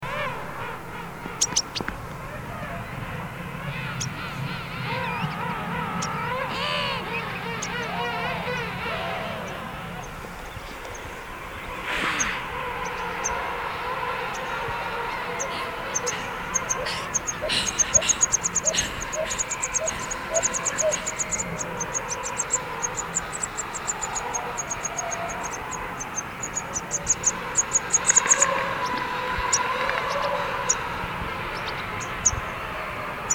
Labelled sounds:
South Georgia Pipit (Anthus antarcticus)
- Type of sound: begging call, call
- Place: Salisbury Plain, South Georgia, Antarctica
- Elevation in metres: 0
- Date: 2015-12-24 08:00
- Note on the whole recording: an adult landing in the tussoc, and feeding a flying chick